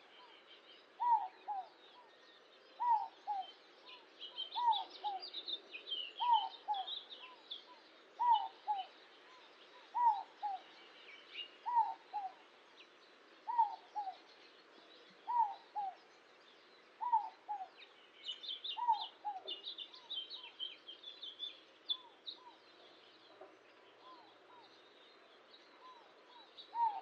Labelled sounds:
Inca Dove (Columbina inca)
- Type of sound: song